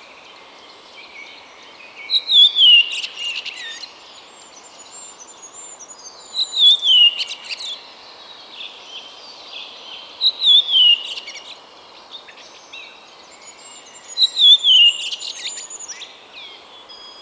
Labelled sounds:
Redwing (Turdus iliacus)
- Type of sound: song